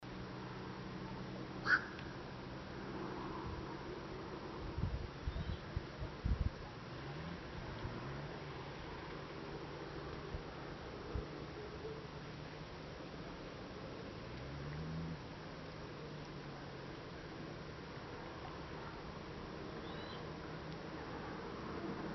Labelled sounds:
Black-crowned Night Heron (Nycticorax nycticorax)
- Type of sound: call
- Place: Gmina Cyców, łęczyński, Lubelskie, Poland
- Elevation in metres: 170
- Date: 2010-08-03 18:00
- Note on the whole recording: Four voices two birds the first of which is: 1.5s, 37s, 1:26 s, the second bird is a voice only in 1:17